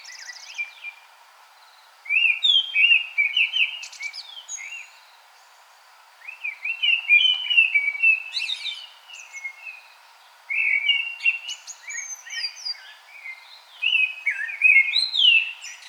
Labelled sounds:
Grey-winged Blackbird (Turdus boulboul)
- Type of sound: dawn song